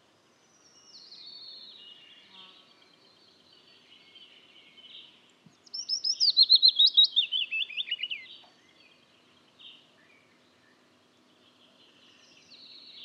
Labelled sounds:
Willow Warbler (Phylloscopus trochilus)
- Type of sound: song